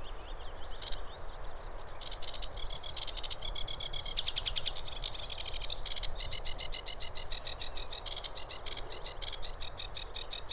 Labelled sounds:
Sedge Warbler (Acrocephalus schoenobaenus)